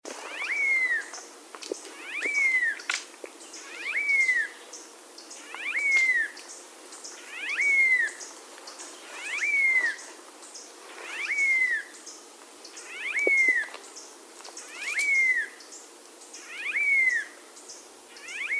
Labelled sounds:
Chestnut-sided Shrike-Vireo (Vireolanius melitophrys)
- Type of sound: song
- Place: Volcan de Fuego, E slope, Jalisco, Mexico
- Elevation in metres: 2600
- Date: 2001-02-17 10:30
- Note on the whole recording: Reponse to playback from male about 5-7m up in Quercus in pine-oak forest